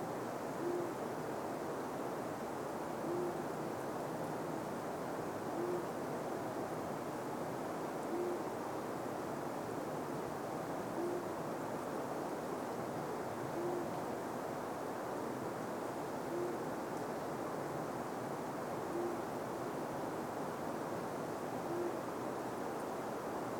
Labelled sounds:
Long-eared Owl (Asio otus)
- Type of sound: song